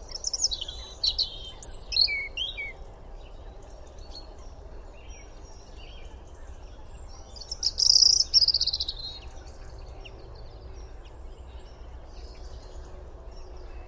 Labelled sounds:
European Robin (Erithacus rubecula)
- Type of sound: song